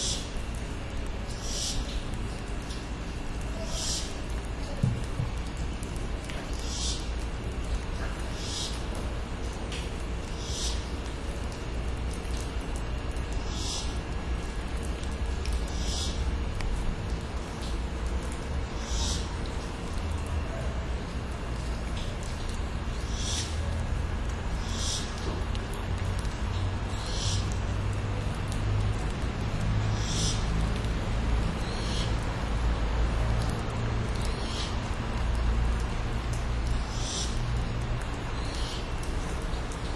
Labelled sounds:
American Barn Owl (Tyto furcata)
- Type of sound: call